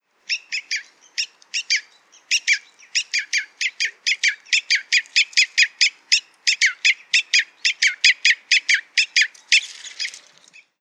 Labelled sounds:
Parrot Crossbill (Loxia pytyopsittacus)
- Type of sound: call, excitement call, wing flutter
- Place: Kåddis, Umeå, Västerbottens län, Sweden
- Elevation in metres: 60
- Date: 2021-08-19 13:00